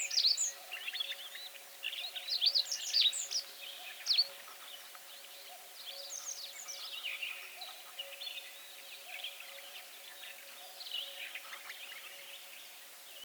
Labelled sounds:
Olive-backed Pipit (Anthus hodgsoni)
- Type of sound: song